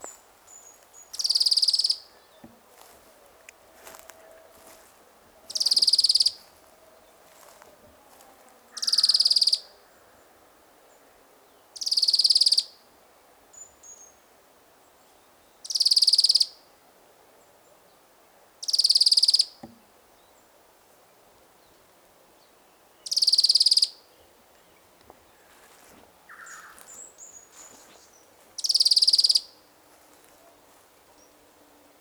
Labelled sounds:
Thorn-tailed Rayadito (Aphrastura spinicauda)
- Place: Estancilla, Valdivia, Chile
- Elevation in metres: 0
- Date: 2023-09-28 14:00
- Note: Individuo solitario, perchado en Nothofagus obliqua a orillas del rio Valdivia Wav estéreo PCM 16bit 96Khz HPF 395Hz 12db/oct